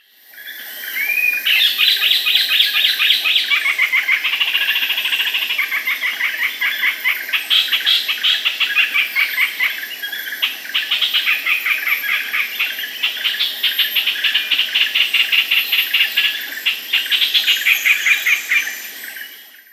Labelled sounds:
Ochraceous Bulbul (Alophoixus ochraceus)
- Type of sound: song
- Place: Sri Phang Nga National Park, Khura Buri, Chang Wat Phang-nga, Thailand
- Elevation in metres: 70
- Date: 2016-04-14 07:30